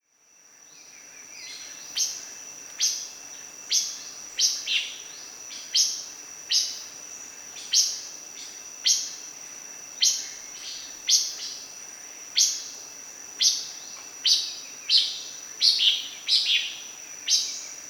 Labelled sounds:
Moustached Babbler (Malacopteron magnirostre)
- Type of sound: alarm call
- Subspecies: magnirostre
- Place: Khlong Ya, Khlong Saeng Wildlife Sanctuary, Thailand
- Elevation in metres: 120
- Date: 2016-01-14 11:30